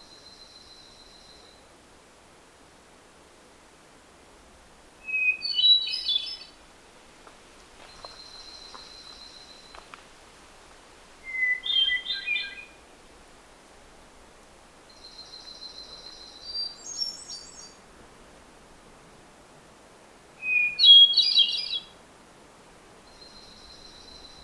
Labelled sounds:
Hermit Thrush (Catharus guttatus)
- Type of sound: song